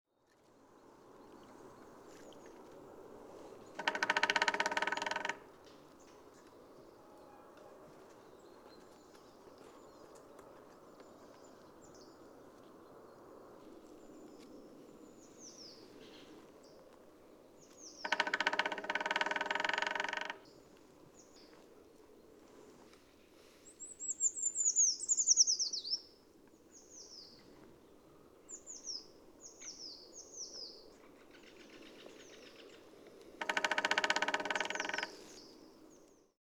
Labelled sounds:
White-backed Woodpecker (Dendrocopos leucotos)
- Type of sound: drumming
- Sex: female
- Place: Sweden
- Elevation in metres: 340
- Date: 2015-03-15 07:21
- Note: Because of the species extremely vulnerable position in Sweden have no location specified